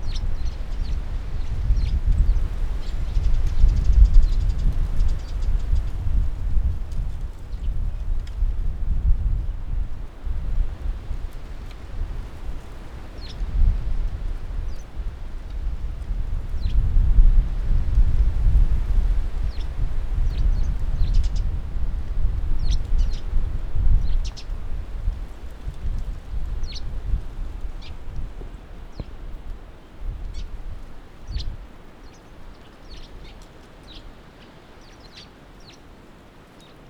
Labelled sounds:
Eurasian Tree Sparrow (Passer montanus)
- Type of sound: call